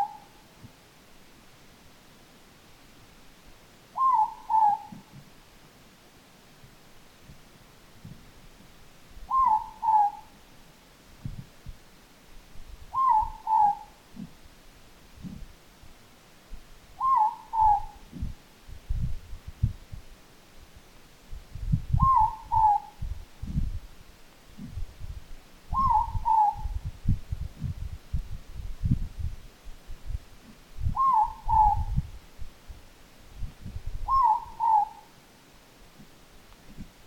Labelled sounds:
Morepork (Ninox novaeseelandiae)
- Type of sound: song